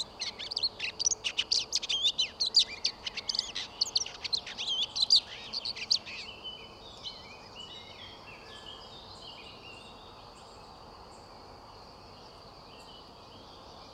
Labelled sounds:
Red-backed Shrike (Lanius collurio)